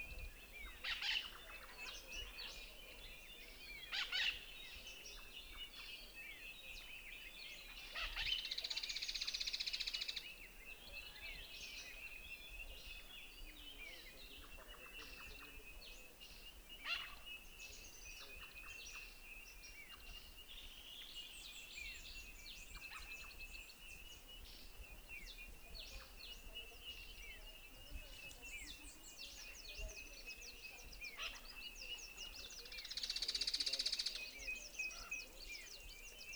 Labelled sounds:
Scarlet-fronted Parakeet (Psittacara wagleri)
- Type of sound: song